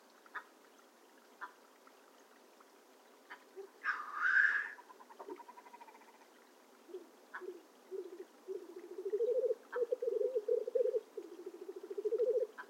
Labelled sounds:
Black Grouse (Lyrurus tetrix)
- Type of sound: call, song
- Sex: male
- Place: Kvaløya, Tromsø, Troms, Norway
- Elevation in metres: 440
- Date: 2017-05-09 05:00
- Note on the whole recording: One Black grouse male displaying through the recording. -4C and clear skies